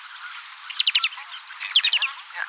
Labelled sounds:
Short-billed Dowitcher (Limnodromus griseus)
- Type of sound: call
- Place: Galloway, Atlantic, New Jersey, United States
- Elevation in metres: 0
- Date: 2021-05-14 10:00